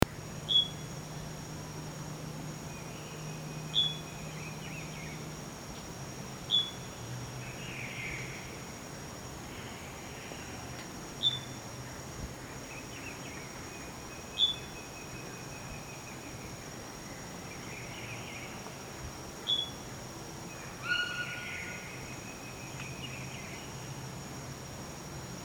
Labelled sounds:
Fiery-capped Manakin (Machaeropterus pyrocephalus)
- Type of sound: call
- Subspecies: pyrocephalus
- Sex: male
- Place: Parauapebas, Pará, Brazil
- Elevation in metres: 700
- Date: 2019-04-25 07:00